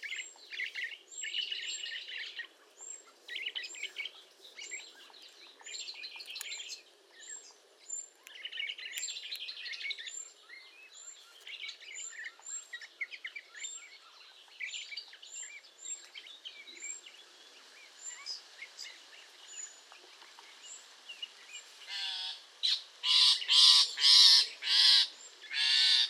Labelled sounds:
Crissal Thrasher (Toxostoma crissale)
- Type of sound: call